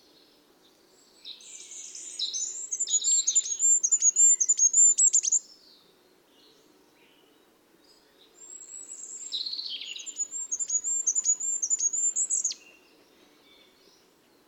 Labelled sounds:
Goldcrest (Regulus regulus)
- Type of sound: song